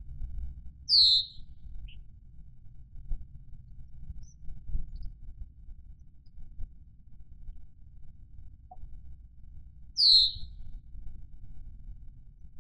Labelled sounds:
Blue Whistling Thrush (Myophonus caeruleus)
- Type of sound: call